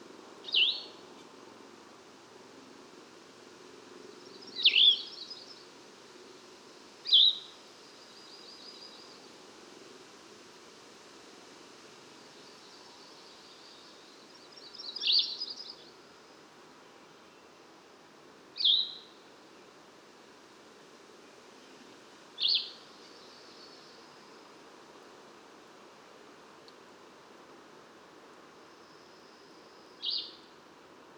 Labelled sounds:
Cassin's Vireo (Vireo cassinii)
- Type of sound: song
- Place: LC Gunn Park, Canada
- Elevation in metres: 600
- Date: 2022-06-30 08:00